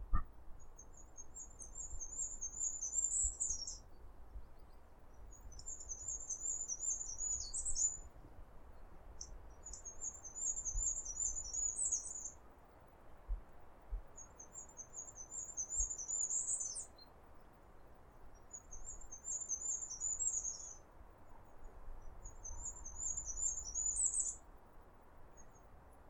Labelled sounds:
Goldcrest (Regulus regulus)
- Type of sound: song